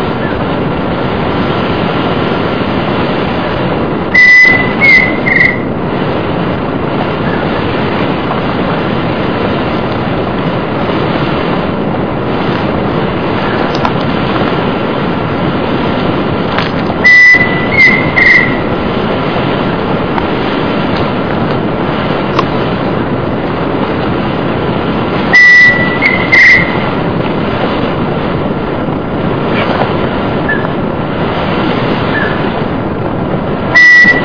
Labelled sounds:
Pheasant Cuckoo (Dromococcyx phasianellus)
- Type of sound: song